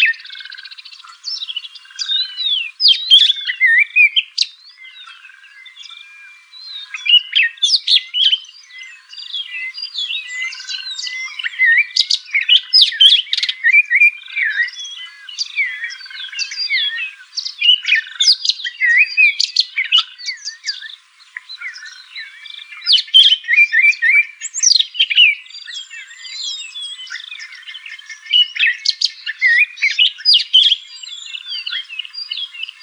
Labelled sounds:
White-throated Robin-Chat (Cossypha humeralis)
- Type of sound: call